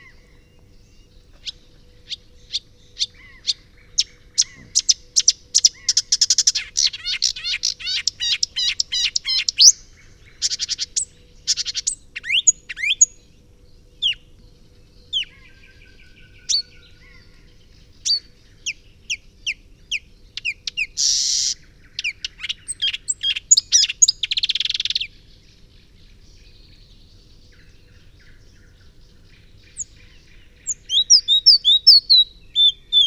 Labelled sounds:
Marsh Warbler (Acrocephalus palustris)
- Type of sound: song